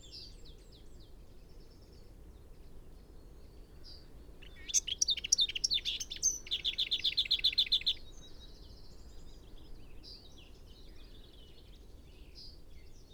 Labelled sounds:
Lesser Whitethroat (Curruca curruca)
- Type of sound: song